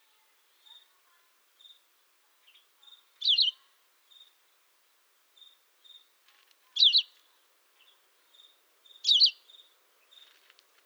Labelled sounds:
Painted Whitestart (Myioborus pictus)
- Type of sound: vesper calling